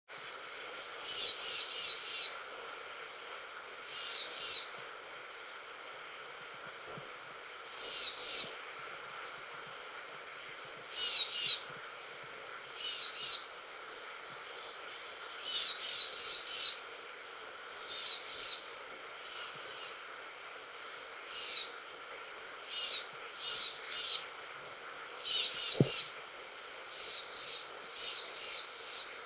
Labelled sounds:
Philippine Tailorbird (Orthotomus castaneiceps)
- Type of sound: call
- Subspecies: rabori
- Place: Banica Tributary, Negros Oriental, Central Visayas, Philippines
- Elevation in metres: 460
- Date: 2014-04-30 10:00